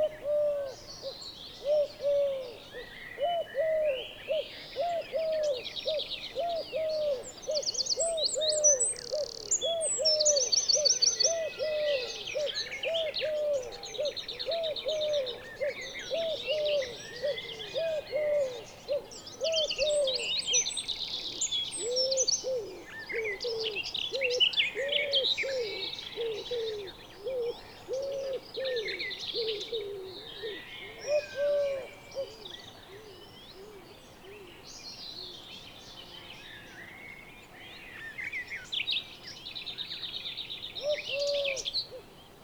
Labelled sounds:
Eurasian Collared Dove (Streptopelia decaocto)
- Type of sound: song